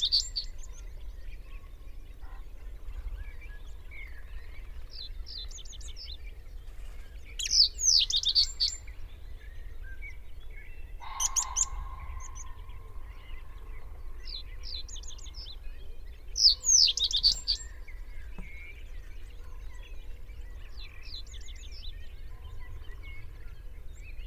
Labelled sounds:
Common Reed Bunting (Emberiza schoeniclus)
- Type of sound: song